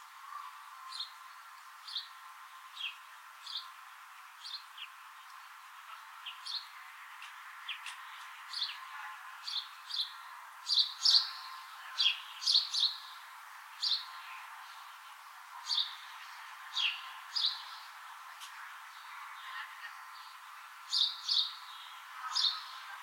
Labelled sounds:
House Sparrow (Passer domesticus)